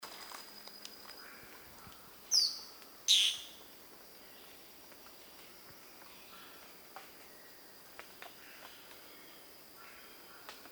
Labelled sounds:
Red-headed Manakin (Ceratopipra rubrocapilla)
- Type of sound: call
- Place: União Biological Reserve, Casimiro de Abreu / Rio das Ostras, Rio de Janeiro, Brazil
- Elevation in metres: 50
- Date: 2014-07-04 07:33